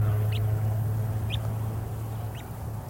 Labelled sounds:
Wrybill (Anarhynchus frontalis)
- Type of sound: call, flight call
- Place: Robert Findlay Wildlife Reserve (near Miranda), New Zealand
- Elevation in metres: 0
- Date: 2020-01-19 12:00